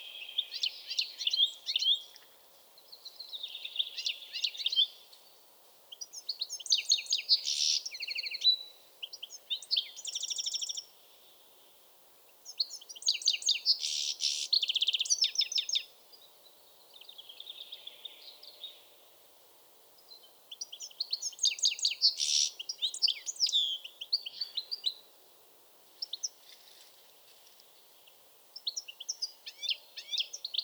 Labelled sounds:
European Goldfinch (Carduelis carduelis)
- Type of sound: song